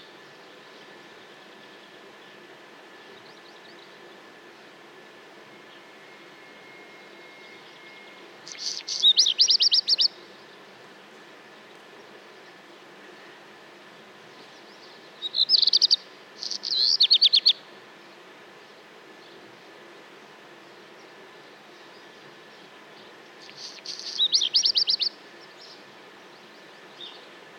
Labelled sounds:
Common Redstart (Phoenicurus phoenicurus)
- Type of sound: song